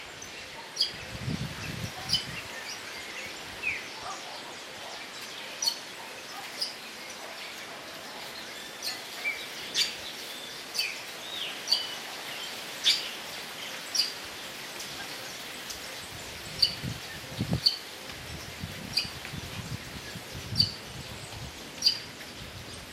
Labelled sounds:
Screaming Cowbird (Molothrus rufoaxillaris)
- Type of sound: call
- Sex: male
- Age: adult
- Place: Reserva do Setor Sítio de Recreio Caraíbas-Goiânia, Goiás, Brazil
- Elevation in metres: 750
- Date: 2022-07-19 9:53